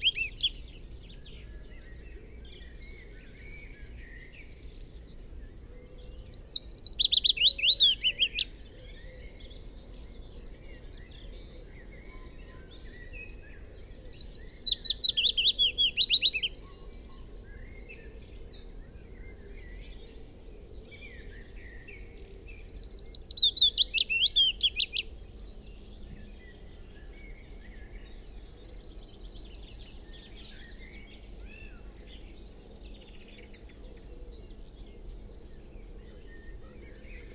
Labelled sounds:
Willow Warbler (Phylloscopus trochilus)
- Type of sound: song